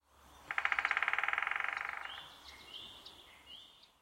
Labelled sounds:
White-backed Woodpecker (Dendrocopos leucotos)
- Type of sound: drumming
- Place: Kuiaru, Tori Parish, Pärnu maakond, Estonia
- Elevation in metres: 40
- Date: 2016-05-04 07:00
- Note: Noise removal w/ Audacity